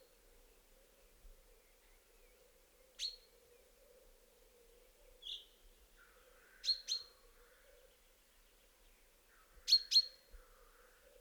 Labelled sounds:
Common Chaffinch (Fringilla coelebs)
- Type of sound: call